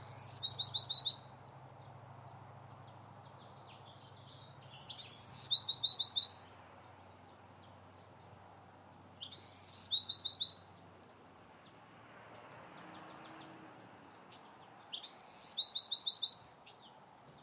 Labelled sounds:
Bewick's Wren (Thryomanes bewickii)
- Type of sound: song